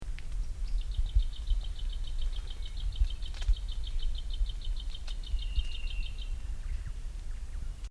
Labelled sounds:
Brown-headed Honeyeater (Melithreptus brevirostris)
- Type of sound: song
- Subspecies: brevirostris
- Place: Mogo Creek, Yengo National Park, New South Wales, Australia
- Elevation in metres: 240